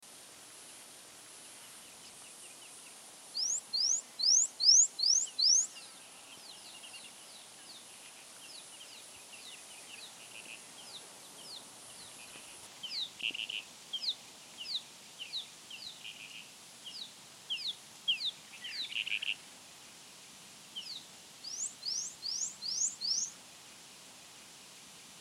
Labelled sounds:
Cape Penduline Tit (Anthoscopus minutus)
- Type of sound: song
- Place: Polokwane Game Reserve, Polokwane, Limpopo, South Africa
- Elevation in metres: 1300
- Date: 2019-10-29 09:20